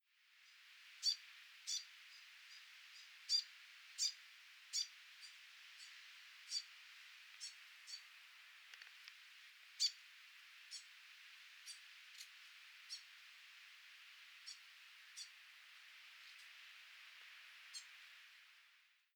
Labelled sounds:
New Zealand Fantail (Rhipidura fuliginosa)
- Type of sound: call
- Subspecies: penita
- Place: Mangere Island, Chatham Islands, New Zealand
- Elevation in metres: 50
- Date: 2019-03-19 10:00